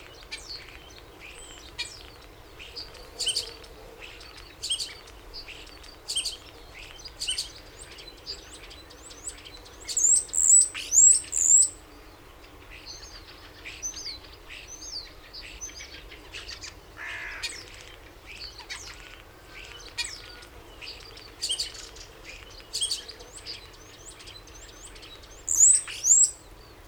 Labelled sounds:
Common Starling (Sturnus vulgaris)
- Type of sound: song